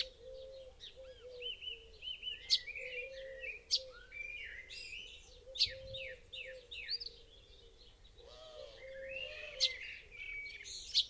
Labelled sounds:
Eurasian Tree Sparrow (Passer montanus)
- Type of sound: call, flight call
- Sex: male
- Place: Ryedale District (near Helperthorpe), North Yorkshire, England, United Kingdom
- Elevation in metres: 80
- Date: 2013-05-22 05:11
- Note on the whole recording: Tree sparrow call soundscape ... not filtered ... parabolic